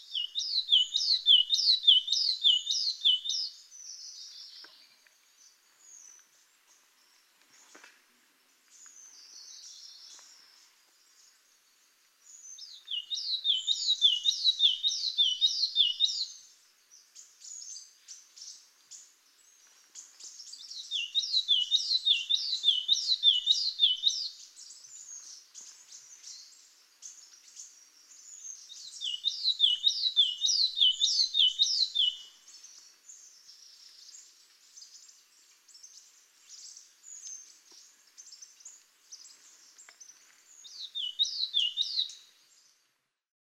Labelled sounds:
Yellow-cheeked Tit (Machlolophus spilonotus)
- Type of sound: song